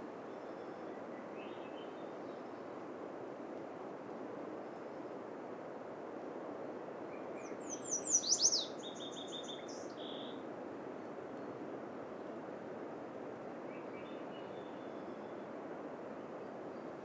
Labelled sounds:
American Redstart (Setophaga ruticilla)
- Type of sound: song